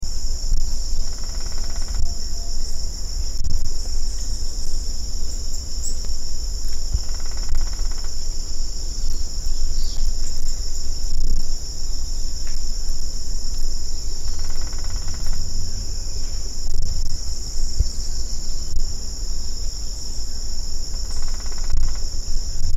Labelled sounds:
Rufous-breasted Piculet (Picumnus rufiventris)
- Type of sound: drumming
- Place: Ecuador Wildsumaco, 5km NW Guagua Sumaco, Napo, Ecuador
- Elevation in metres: 1300
- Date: 2008-05-23 17:00